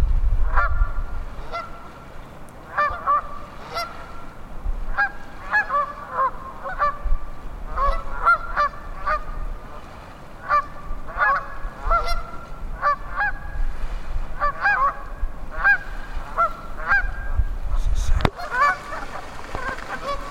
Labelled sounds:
Canada Goose (Branta canadensis)